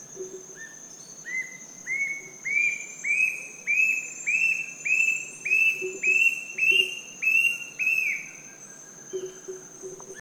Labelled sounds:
Grey-hooded Attila (Attila rufus)
- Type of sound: song